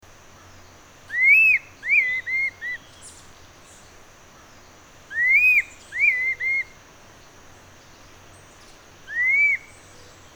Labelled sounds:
Ochraceous Attila (Attila torridus)
- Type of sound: call, song
- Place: Buenaventura Reserve, El Oro, Ecuador
- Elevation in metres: 1200
- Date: 2012-01-20 16:00
- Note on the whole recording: natural vocalization; song from a bird near the top of a tall tree in a pasture